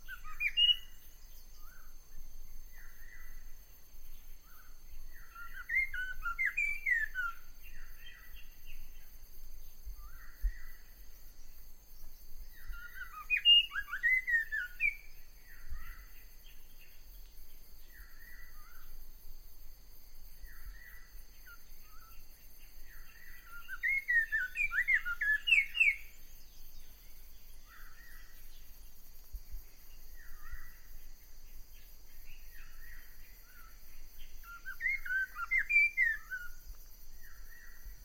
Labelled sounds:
Rwenzori Hill Babbler (Sylvia atriceps)
- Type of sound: Song